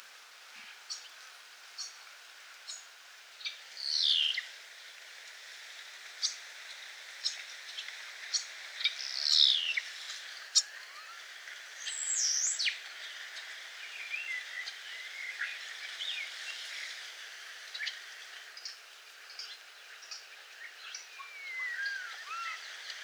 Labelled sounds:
Spotless Starling (Sturnus unicolor)
- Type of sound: call, song
- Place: Cortijo Salinas, Montecorte, Málaga, Andalucía, Spain
- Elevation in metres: 460
- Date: 2016-10-04 18:00
- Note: H5 and Telinga parabolic mic